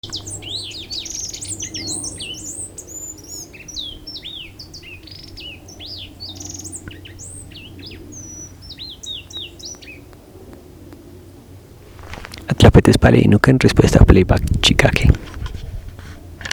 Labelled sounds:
Pale-naped Brushfinch (Atlapetes pallidinucha)
- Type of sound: song
- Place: Parque Chicaque, Cundinamarca, Colombia
- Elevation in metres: 2600
- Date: 2014-06-08 08:00